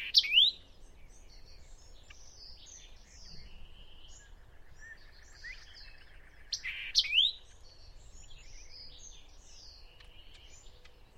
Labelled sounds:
White-eyed Vireo (Vireo griseus)
- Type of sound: song